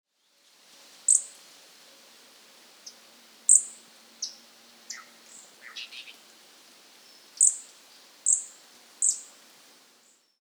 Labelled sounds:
Chestnut-backed Sparrow-Weaver (Plocepasser rufoscapulatus)
- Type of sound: call
- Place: Mwekera Forestry College, Kitwe, Copperbelt, Zambia
- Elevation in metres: 1200
- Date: 2020-04-19